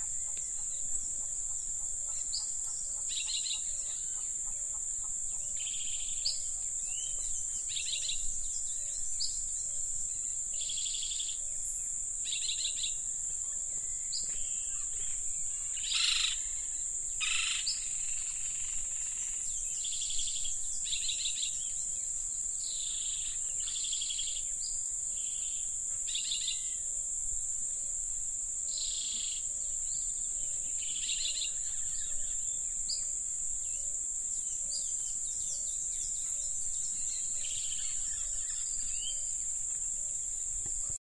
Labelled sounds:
Thick-billed Euphonia (Euphonia laniirostris)
- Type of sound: song